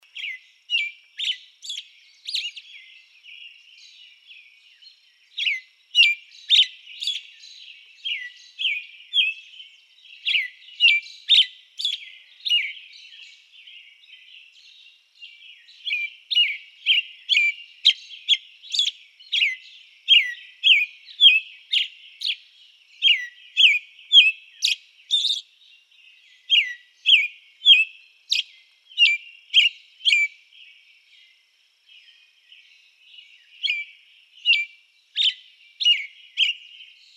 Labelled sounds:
American Robin (Turdus migratorius)
- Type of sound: call, song
- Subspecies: propinquus
- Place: Mesa El Campanero, Yécora, Sonora, Mexico
- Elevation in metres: 2100
- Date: 2018-07-28 05:19
- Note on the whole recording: singing at dawn; individual no 2 of two recorded this morning; includes some call series; not seen